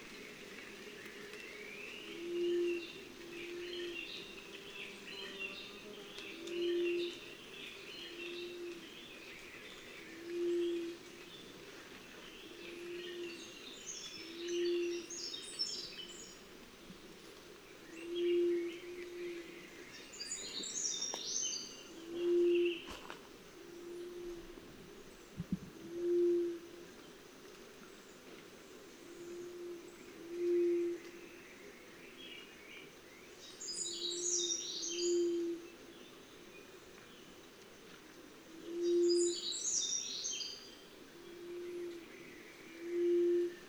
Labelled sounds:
White-faced Quail-Dove (Zentrygon albifacies)
- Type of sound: song